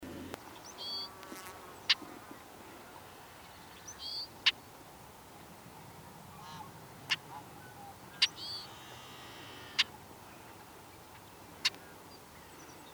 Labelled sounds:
Brewer's Blackbird (Euphagus cyanocephalus)
- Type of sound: call, song
- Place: Dyson Lane, Sierra Valley, California, United States
- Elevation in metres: 1500
- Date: 2000-06-11 09:58
- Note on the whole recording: several males